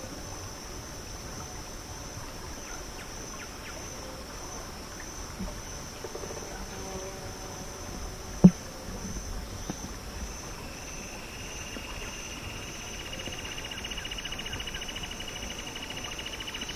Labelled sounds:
Amazonian Streaked Antwren (Myrmotherula multostriata)
- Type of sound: song
- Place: Puerto Lopez, Rio Humea (meta), Colombia
- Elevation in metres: 102
- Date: 2010-10-07 7:21